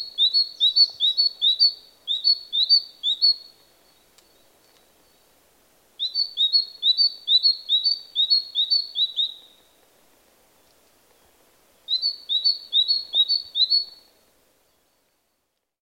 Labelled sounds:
Great Tit (Parus major)